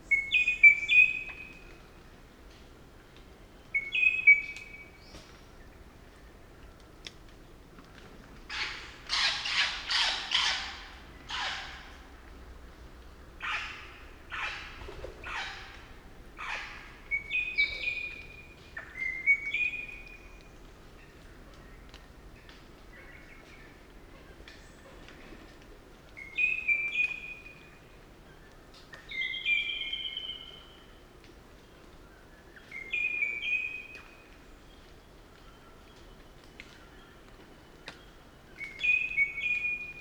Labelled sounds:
Crimson Rosella (Platycercus elegans)